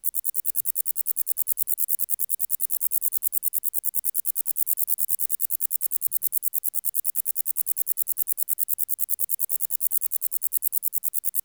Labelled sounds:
Croatian Meadow Bush-cricket (Bicolorana kraussi)
- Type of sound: calling song